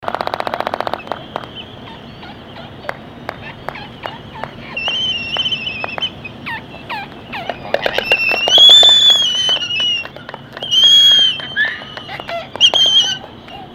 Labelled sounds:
Laysan Albatross (Phoebastria immutabilis)
- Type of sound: call, song
- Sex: female, male
- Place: Sand Island Midway Atoll, United States
- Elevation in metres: 10
- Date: 1997-12-25
- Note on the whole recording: Laysan albatross pair soundscape ... some mechanical background noise and windblast